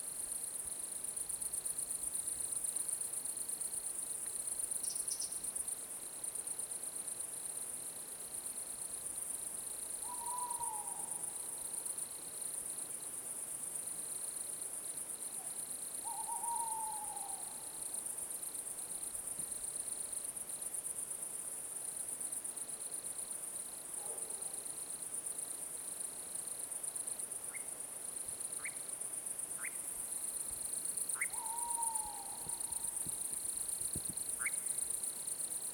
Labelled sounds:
European Nightjar (Caprimulgus europaeus)